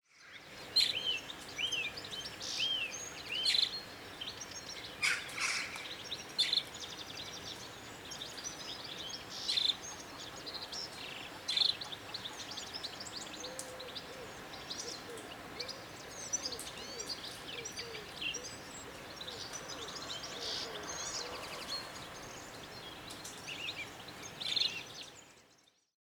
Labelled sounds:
Alpine Accentor (Prunella collaris)
- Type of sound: call
- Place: Cordes-sur-Ciel, Tarn, Occitanie, France
- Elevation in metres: 280
- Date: 2023-03-12 10:25